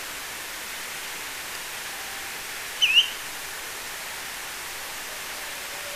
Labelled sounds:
Spotted Redshank (Tringa erythropus)
- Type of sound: nocturnal flight call
- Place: Saint-Vincent-sur-Jard, Vendée, Pays de la Loire, France
- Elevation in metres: 10
- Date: 2023-08-29 06:15